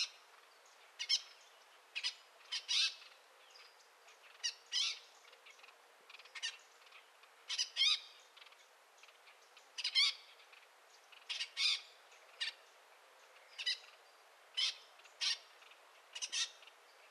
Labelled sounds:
Hooded Oriole (Icterus cucullatus)
- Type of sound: call